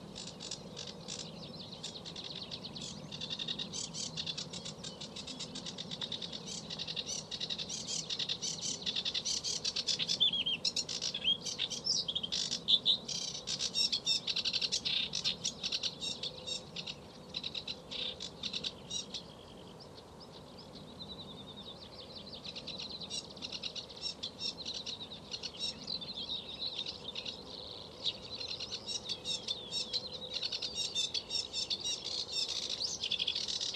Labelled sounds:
Sedge Warbler (Acrocephalus schoenobaenus)
- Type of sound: song
- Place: Ižica, Ljubljansko barje, Ljubljana, Slovenia
- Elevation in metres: 280
- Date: 2016-05-07 08:00